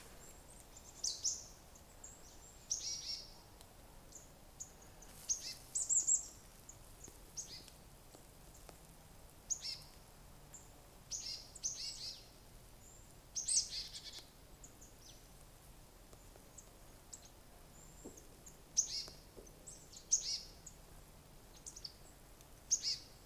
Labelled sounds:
Marsh Tit (Poecile palustris)
- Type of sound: call, song
- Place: Jordrup, Kolding Municipality, Region of Southern Denmark, Denmark
- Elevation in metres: 70
- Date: 2021-01-09 09:00